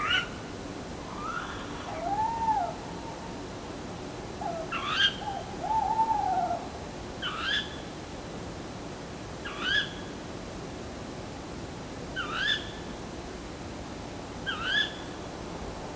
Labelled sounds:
Tawny Owl (Strix aluco)